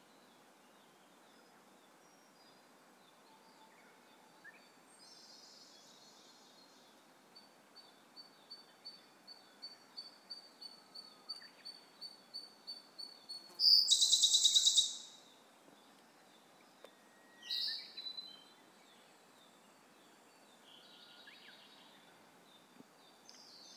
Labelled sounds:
Siberian Blue Robin (Larvivora cyane)
- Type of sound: song